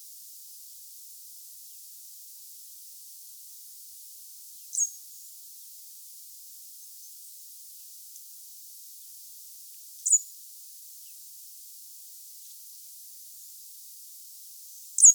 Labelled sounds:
Red Warbler (Cardellina rubra)
- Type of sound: call